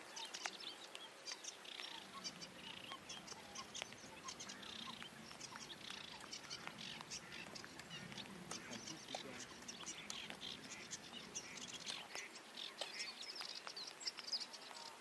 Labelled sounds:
Sedge Warbler (Acrocephalus schoenobaenus)
- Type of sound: song
- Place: Camargue Natural Regional Park (near Arles), Bouches-du-Rhône, Provence-Alpes-Côte d'Azur, France
- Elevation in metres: 0
- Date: 2019-04-07 12:00